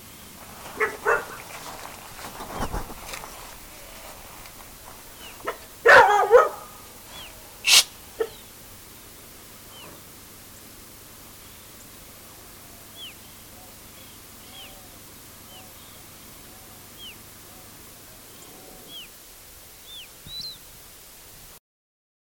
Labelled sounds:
Grey Monjita (Nengetus cinereus)